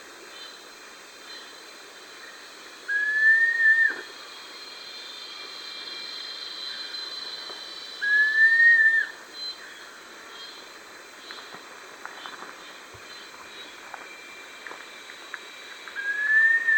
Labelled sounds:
Rufous-tailed Flatbill (Ramphotrigon ruficauda)
- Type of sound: song